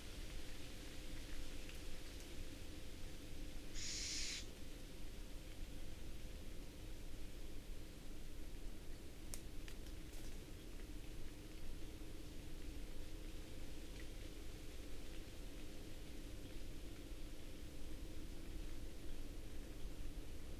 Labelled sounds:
Little Owl (Athene noctua)
- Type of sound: call